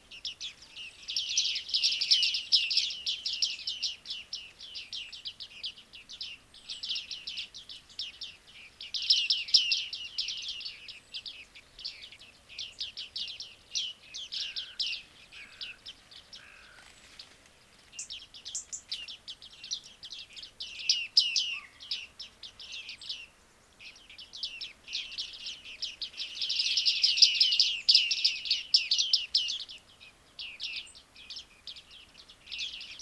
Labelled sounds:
Bearded Reedling (Panurus biarmicus)
- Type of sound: call